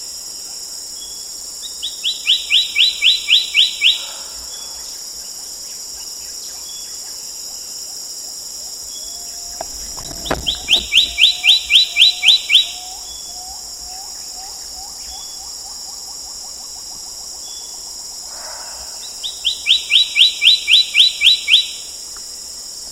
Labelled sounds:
Lesser Cuckooshrike (Lalage fimbriata)
- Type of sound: song
- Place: Paya Maga, Sarawak, Borneo, Malaysia
- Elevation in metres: 900
- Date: 2015-04-03 10:30